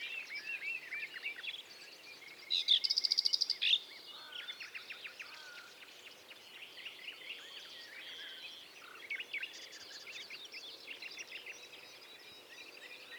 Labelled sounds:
Common Whitethroat (Curruca communis)